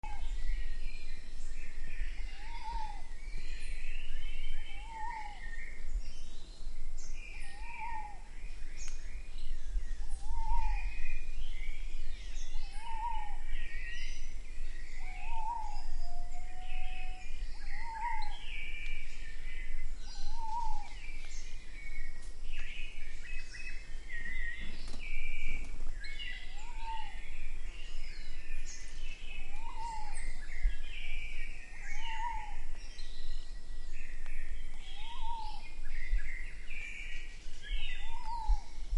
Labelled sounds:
Tuxtla Quail-Dove (Zentrygon carrikeri)
- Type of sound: song
- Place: Ruiz Cortinez Road, San Andres Tuxtla, Veracruz, Mexico
- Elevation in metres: 1000
- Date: 2007-06-09 18:24
- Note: after playback, flew in and landed 10m away